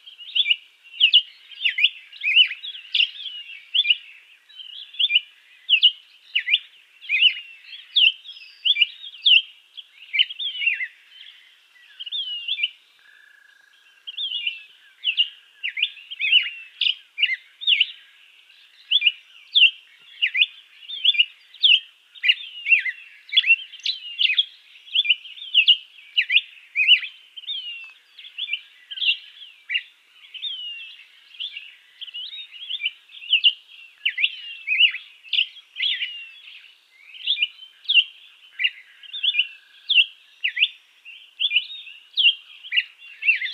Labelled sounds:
Black-headed Grosbeak (Pheucticus melanocephalus)
- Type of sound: dawn song